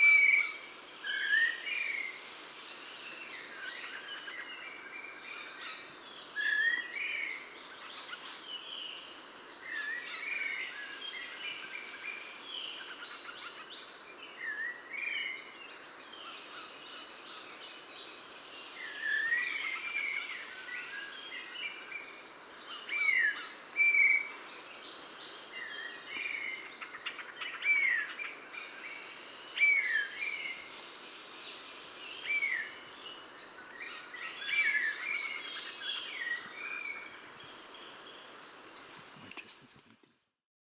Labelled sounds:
White-chested Alethe (Chamaetylas fuelleborni)